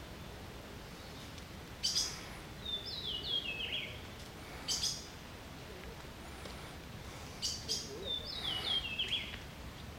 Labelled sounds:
Spot-breasted Wren (Pheugopedius maculipectus)
- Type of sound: call
- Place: Reserva del Merendón, Sendero de la Coca Cola. San Pedro Sula, Cortés, Honduras
- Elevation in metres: 360
- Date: 2014-06-22 10:30